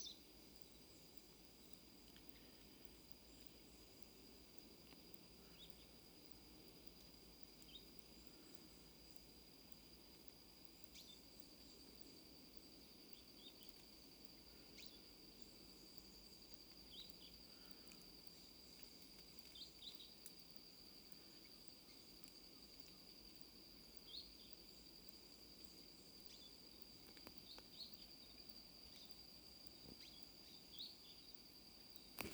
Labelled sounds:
Unicolored Antwren (Myrmotherula unicolor)
- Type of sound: call